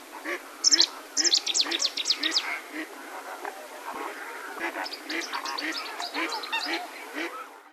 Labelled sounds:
Cetti's Warbler (Cettia cetti)
- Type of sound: call
- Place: La Puebla del Río, Sevilla, Andalucía, Spain
- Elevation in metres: 20
- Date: 2016-02-04 18:00
- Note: Recorded in a big, shallow lake, with plenty of shore vegetation